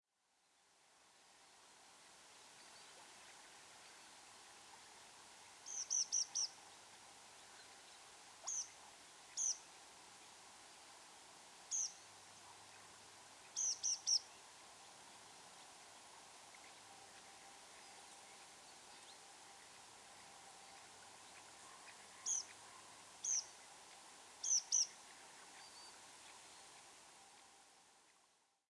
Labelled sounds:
Tree Pipit (Anthus trivialis)
- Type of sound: call
- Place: Robertsfors Ö, Robertsfors Municipality, Västerbottens län, Sweden
- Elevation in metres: 0
- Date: 2022-08-12 06:00